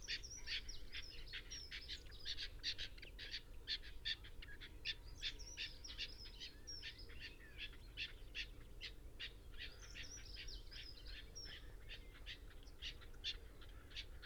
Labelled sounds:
Red-legged Partridge (Alectoris rufa)
- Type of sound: call